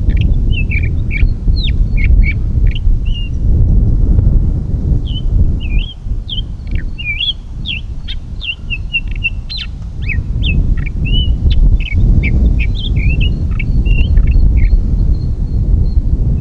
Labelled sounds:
Ant-eating Chat (Myrmecocichla formicivora)
- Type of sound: call